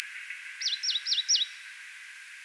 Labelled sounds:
Dusky Warbler (Phylloscopus fuscatus)
- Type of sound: song
- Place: Baikal Ringing Station, Tankhoy, Irkutsk, Russian Federation
- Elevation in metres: 440
- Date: 2018-06-09 08:26